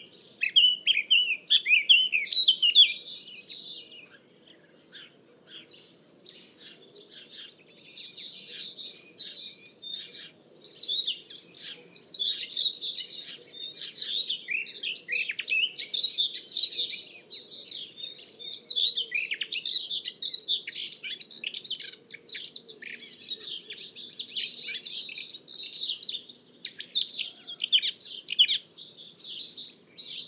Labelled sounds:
Eurasian Blackcap (Sylvia atricapilla)
- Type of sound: song